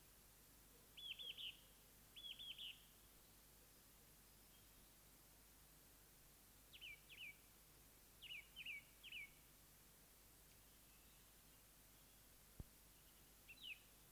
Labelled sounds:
Song Thrush (Turdus philomelos)
- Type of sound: song
- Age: adult
- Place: Kinloch, Isle of Rum, Scotland, United Kingdom
- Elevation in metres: 10
- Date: 2021-04-13 20:30